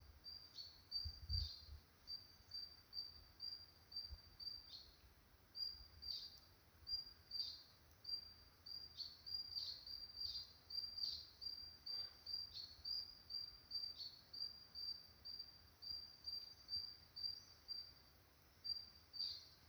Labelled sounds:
Usambara Akalat (Sheppardia montana)
- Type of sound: song
- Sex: male
- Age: adult
- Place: Sawmill Campsite (Magamba Forest Reserve) (near Gologolo), Lushoto, Tanga Region, Tanzania
- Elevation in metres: 1900
- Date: 2021-02-18 05:30